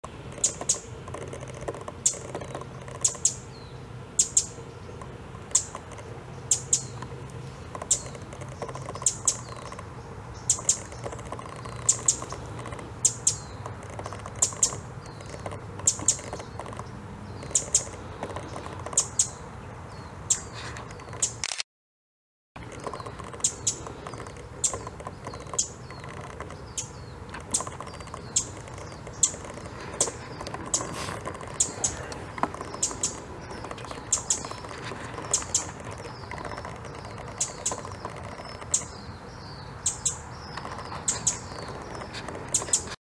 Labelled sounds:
Pacific Wren (Troglodytes pacificus)
- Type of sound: call
- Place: Huntington Beach, Orange County, California, United States
- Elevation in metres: 0
- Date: 2017-01-01 09:00
- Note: Bird in riparian area, stayed mostly just above ground level, but moved up above head height a couple of times. Bird photographed and viewed over about 6 minutes. Audio stripped from video clip. Sorry about the IS noise from camera